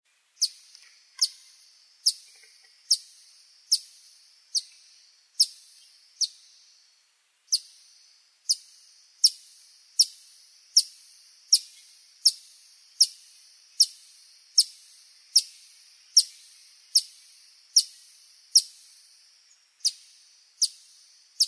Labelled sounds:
Rivoli's Hummingbird (Eugenes fulgens)
- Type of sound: call, song
- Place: Portal, Arizona, United States
- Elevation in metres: 1400
- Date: 2012-12-11 06:48
- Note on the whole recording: ID presumed; from inside a juniper before sunrise; second of two recordings; filtered some of the wind out (rare here in winter, though now regular because of feeders); this "song-call series" mostly given early or (particularly?) late in the day